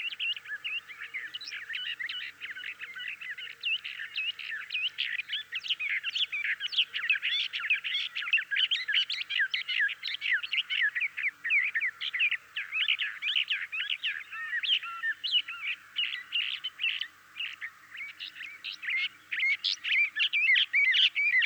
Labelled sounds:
Bendire's Thrasher (Toxostoma bendirei)
- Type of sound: song